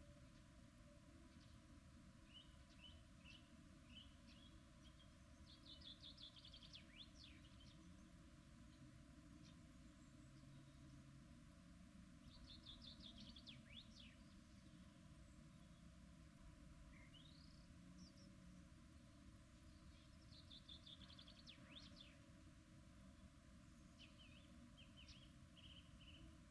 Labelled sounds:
Song Thrush (Turdus philomelos)
- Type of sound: song